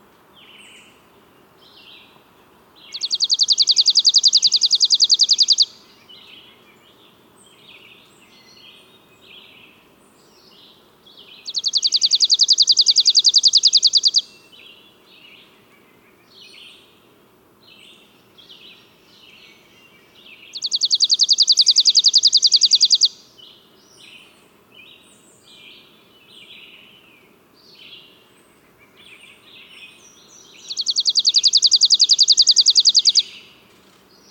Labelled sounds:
Chipping Sparrow (Spizella passerina)
- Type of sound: song